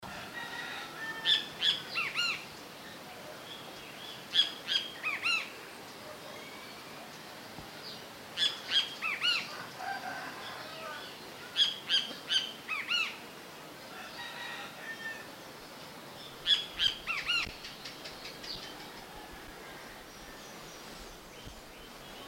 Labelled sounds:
Great Kiskadee (Pitangus sulphuratus)
- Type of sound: song
- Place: Chinandega, Chinandega, Nicaragua
- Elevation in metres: 60
- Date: 2015-08-25 07:00